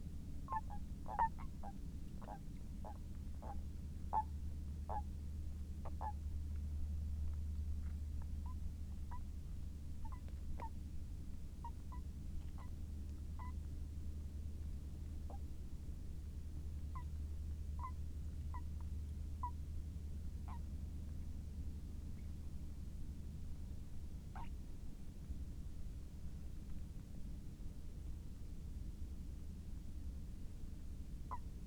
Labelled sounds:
Common Toad (Bufo bufo)
- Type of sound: advertisement call